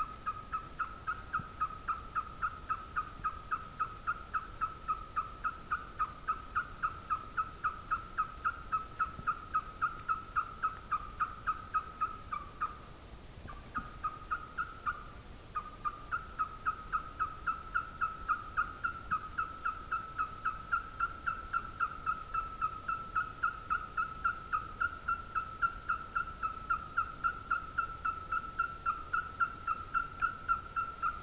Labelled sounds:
Austral Pygmy Owl (Glaucidium nana)
- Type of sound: call